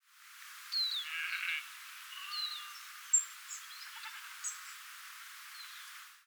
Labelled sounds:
Eurasian Siskin (Spinus spinus)
- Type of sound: flight call
- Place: Luz, Tavira, Faro, Portugal
- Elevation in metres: 20
- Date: 2021-11-10 14:11
- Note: Recorder: Zoom H1n Windscreen: Zoom WSU-1 Editing: Audacity (High-pass filter 1250Hz/48dB, sound normalized to -3dB)